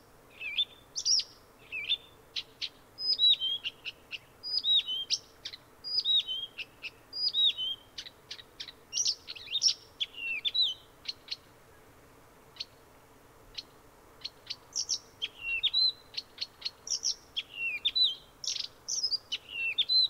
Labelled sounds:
Blyth's Reed Warbler (Acrocephalus dumetorum)